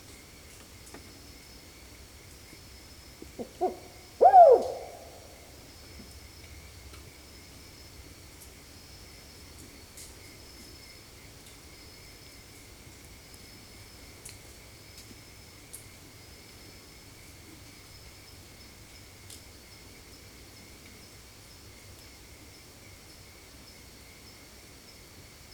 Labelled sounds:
Black-banded Owl (Strix huhula)